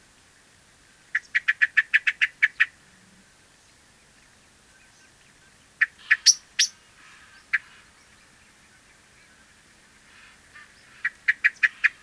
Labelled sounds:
Common Blackbird (Turdus merula)
- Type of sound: call
- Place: Suedsee, Laupheim, Biberach, Tübingen, Baden-Württemberg, Germany
- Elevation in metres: 500
- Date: 2023-09-30 09:10